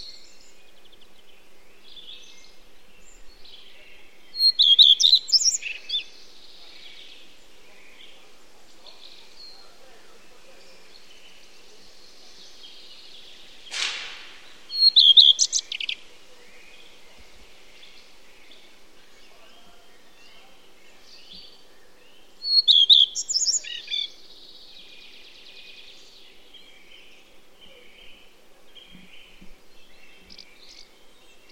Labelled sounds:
Common Redstart (Phoenicurus phoenicurus)